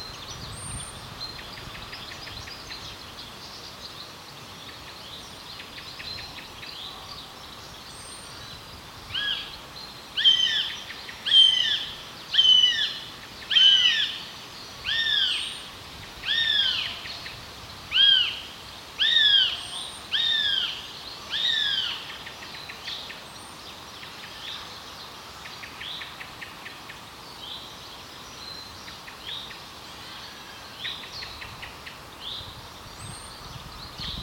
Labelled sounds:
Northern Goshawk (Accipiter gentilis)